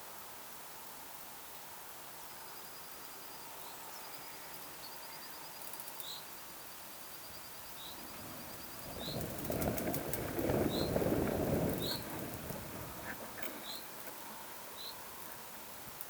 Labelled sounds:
Common Chaffinch (Fringilla coelebs)